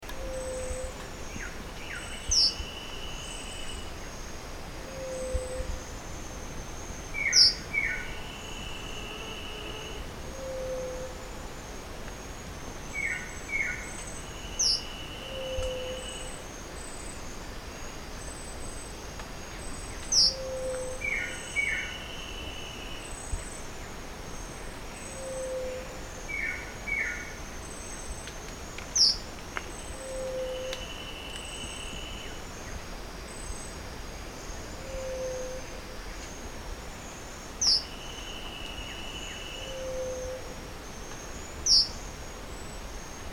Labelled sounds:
American Pygmy Kingfisher (Chloroceryle aenea)
- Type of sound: call
- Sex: male
- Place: Parauapebas, Parauapebas, Pará, Brazil
- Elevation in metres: 170
- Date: 2015-02-09 10:00